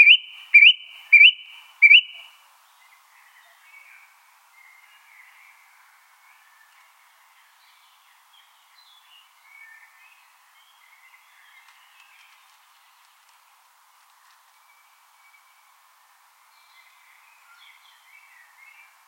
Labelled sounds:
Song Thrush (Turdus philomelos)
- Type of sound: song